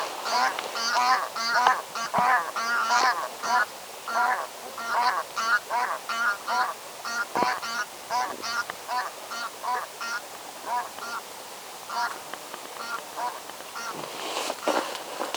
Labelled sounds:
Pink-footed Goose (Anser brachyrhynchus)
- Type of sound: call
- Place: Eastern Region, Iceland
- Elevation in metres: 440
- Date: 2018-08-02 09:00